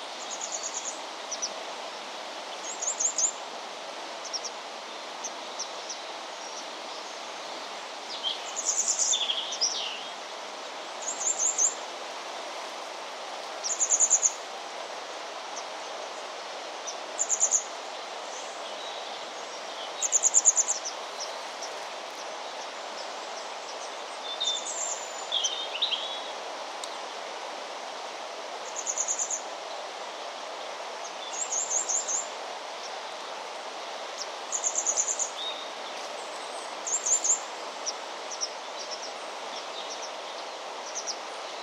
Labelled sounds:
Grey Wagtail (Motacilla cinerea)